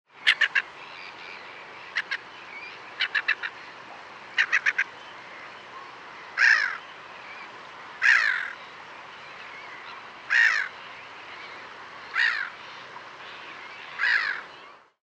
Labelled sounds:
Black-headed Gull (Chroicocephalus ridibundus)
- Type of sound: call
- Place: Nummer Een, Zeeland, Netherlands
- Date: 2011-04-09